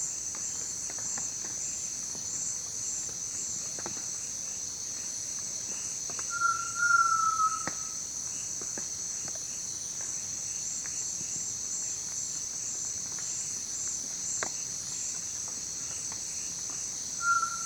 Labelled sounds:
Ochre-striped Antpitta (Grallaria dignissima)
- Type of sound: song